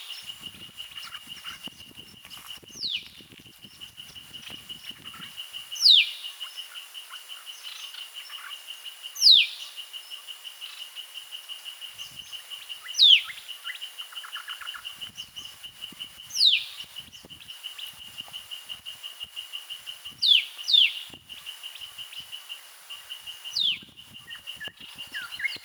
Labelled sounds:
Purple-throated Cuckooshrike (Campephaga quiscalina)
- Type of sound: call